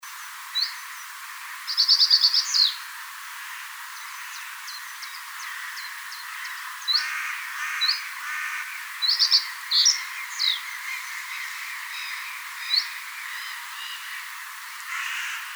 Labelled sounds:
Common Reed Bunting (Emberiza schoeniclus)
- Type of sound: song
- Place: Ammersee-Ammer River mouth trails, Oberbayern, Bayern, Germany
- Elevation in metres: 550
- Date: 2018-04-10 10:00